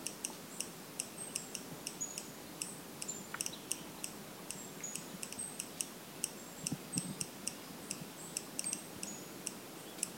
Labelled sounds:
Purple-throated Sunangel (Heliangelus viola)
- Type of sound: call